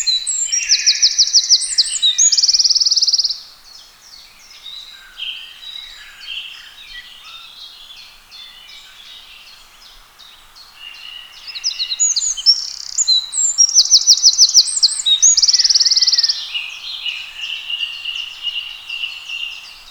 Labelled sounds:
Eurasian Wren (Troglodytes troglodytes)
- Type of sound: song